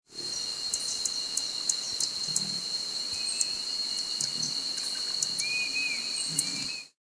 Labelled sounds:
White-necked Jacobin (Florisuga mellivora)
- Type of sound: call
- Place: RNA El Paujil, Santander, Colombia
- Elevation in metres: 310
- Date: 2011-02-03 11:00